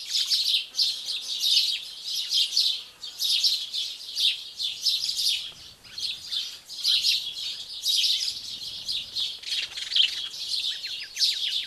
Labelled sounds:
House Sparrow (Passer domesticus)